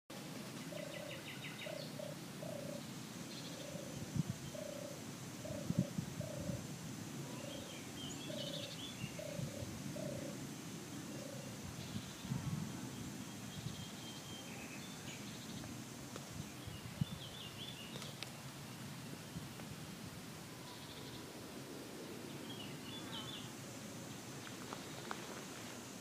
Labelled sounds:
European Turtle Dove (Streptopelia turtur)
- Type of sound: call
- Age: adult
- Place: Rovinj, Općina Rovinj, Istria County, Croatia
- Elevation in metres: 10
- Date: 2016-06-15 06:30